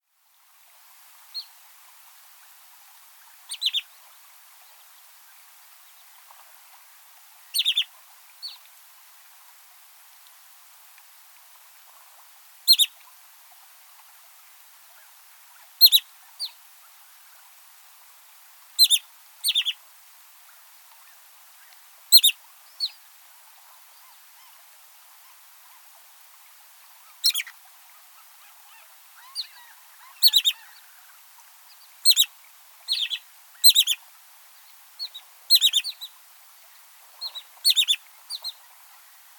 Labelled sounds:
Wood Sandpiper (Tringa glareola)
- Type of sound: call
- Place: Robertsfors Ö, Robertsfors Municipality, Västerbottens län, Sweden
- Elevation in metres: 0
- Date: 2020-07-25 23:00
- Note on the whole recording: Audiomoth Recording. Wood Sandpiper's calling in late evening